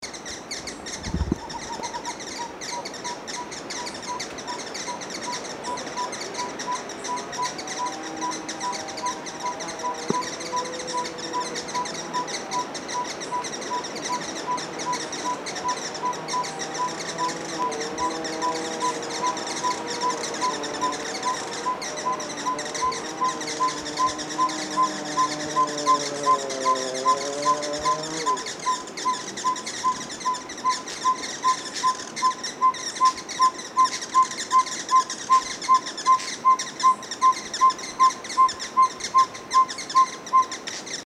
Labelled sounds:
Costa Rican Pygmy Owl (Glaucidium costaricanum)
- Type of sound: song
- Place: Copey District, Dota, San José, Costa Rica
- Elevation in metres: 2600
- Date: 2019-07-24 08:30